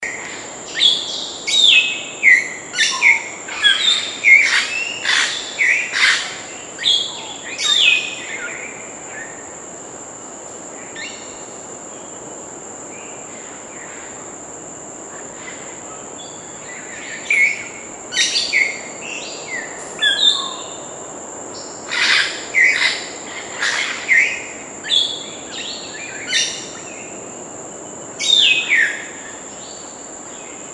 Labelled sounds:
Grey Parrot (Psittacus erithacus)
- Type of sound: call
- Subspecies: erithacus
- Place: Pagué, Príncipe, Sao Tome
- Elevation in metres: 70
- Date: 2016-07-03 13:53